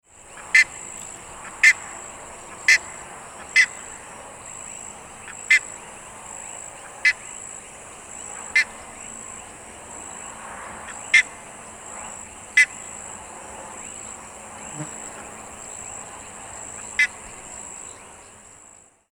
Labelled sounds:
Buff-necked Ibis (Theristicus caudatus)
- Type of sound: call
- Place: Urariquera bridge, north of Boa Vista, Brazil
- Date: 2010-11-21